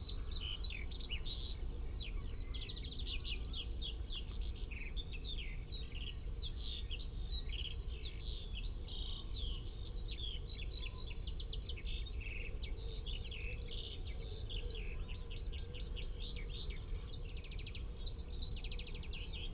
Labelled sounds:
Eurasian Skylark (Alauda arvensis)
- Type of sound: song